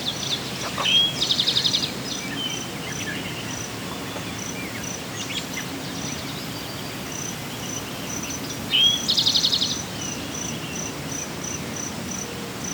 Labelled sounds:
Eastern Towhee (Pipilo erythrophthalmus)
- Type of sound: song